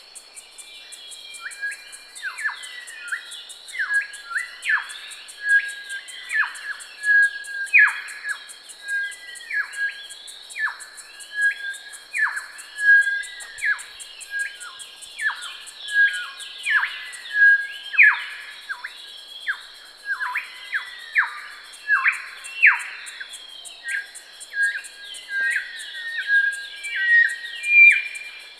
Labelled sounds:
Oriole Whistler (Pachycephala orioloides)
- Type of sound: song